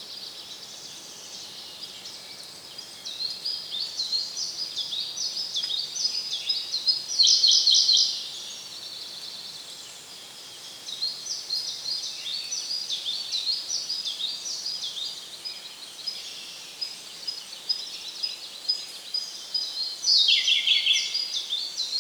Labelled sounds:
Common Chiffchaff (Phylloscopus collybita)
- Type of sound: song